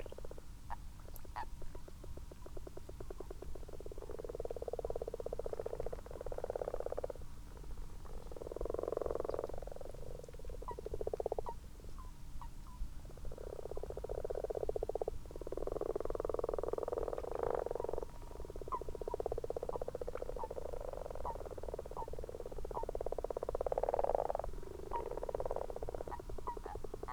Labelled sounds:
Common Frog (Rana temporaria)
- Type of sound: advertisement call